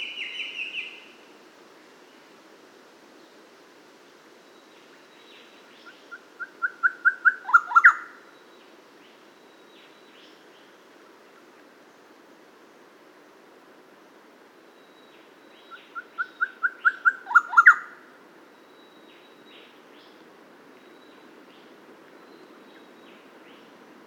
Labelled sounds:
Grey Shrikethrush (Colluricincla harmonica)
- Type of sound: song